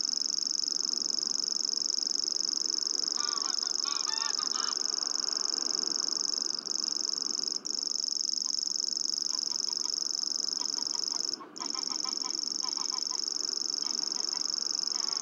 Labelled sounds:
Common Grasshopper Warbler (Locustella naevia)
- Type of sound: song